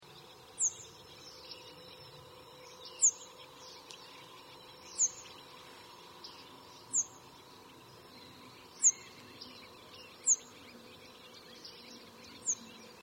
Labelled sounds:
Cirl Bunting (Emberiza cirlus)
- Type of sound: call
- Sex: male
- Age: adult
- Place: Embassament d'Utxesa-Secà, Segrià, Catalunya, Spain
- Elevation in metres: 150
- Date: 2022-03-20 08:30